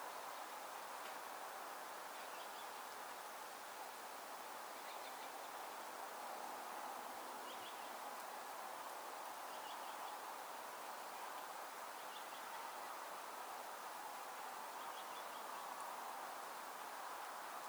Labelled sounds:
American Robin (Turdus migratorius)
- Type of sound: call